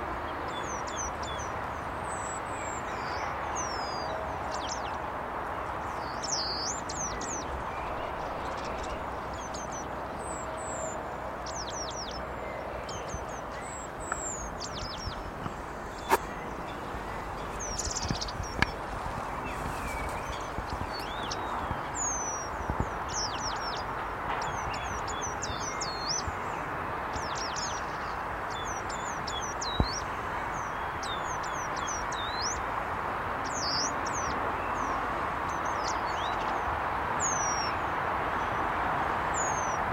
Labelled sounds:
Eurasian Penduline Tit (Remiz pendulinus)
- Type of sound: song